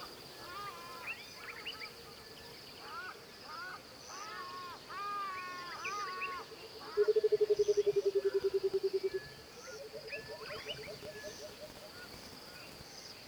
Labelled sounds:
White-browed Coucal (Centropus superciliosus)
- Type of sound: song